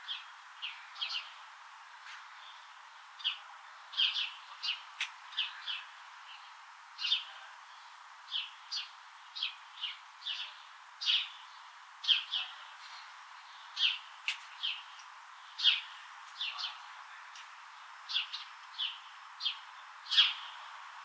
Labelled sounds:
House Sparrow (Passer domesticus)
- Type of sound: call